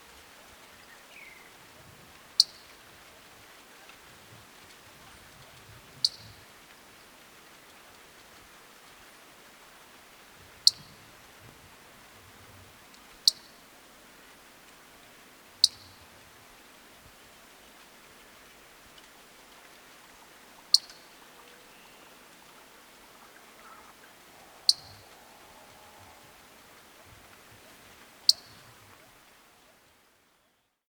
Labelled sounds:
Fork-tailed Flycatcher (Tyrannus savana)